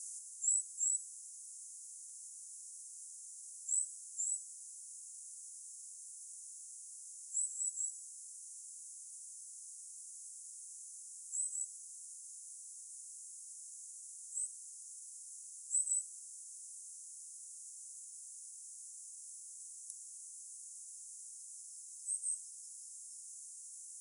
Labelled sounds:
Goldcrest (Regulus regulus)
- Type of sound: call
- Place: Siebentischwald, Augsburg, Bavarian Swabia, Bavaria(katta 1), Germany
- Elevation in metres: 500
- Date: 2016-02-13 06:30